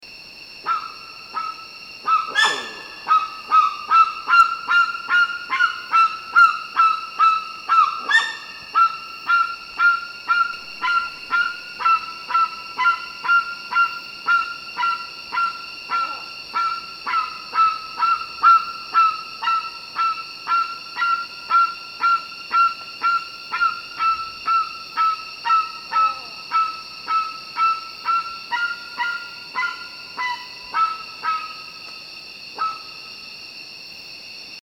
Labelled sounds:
Crested Guan (Penelope purpurascens)
- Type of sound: alarm call
- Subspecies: aequatorialis
- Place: San Gerardo Biological Station, Guanacaste, Costa Rica
- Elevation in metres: 1200
- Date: 2019-02-07